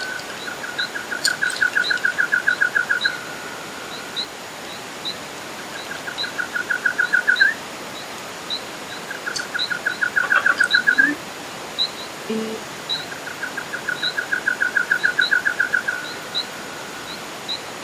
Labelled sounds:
Least Nighthawk (Chordeiles pusillus)
- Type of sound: song